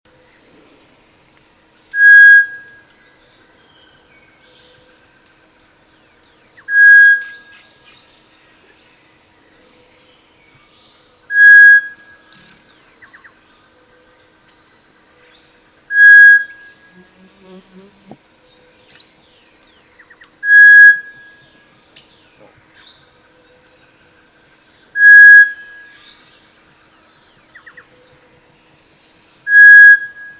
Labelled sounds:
Cinereous Tinamou (Crypturellus cinereus)
- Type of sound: song
- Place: Dekma, Santa Cruz, Bolivia
- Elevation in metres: 220
- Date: 2017-09-09 07:30